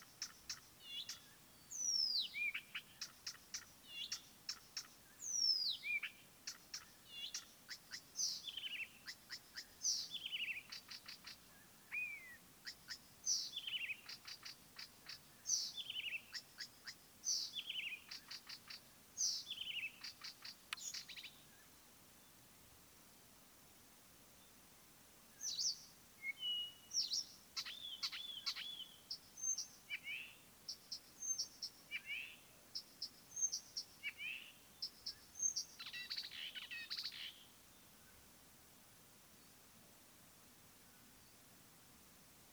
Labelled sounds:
Blyth's Reed Warbler (Acrocephalus dumetorum)
- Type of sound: song